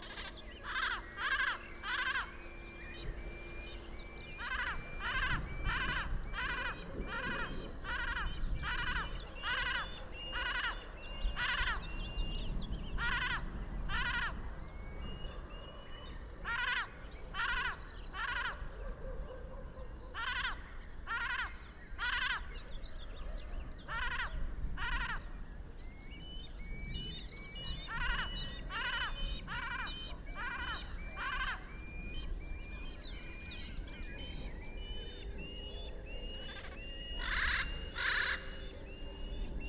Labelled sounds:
Yellow-headed Amazon (Amazona oratrix)
- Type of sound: call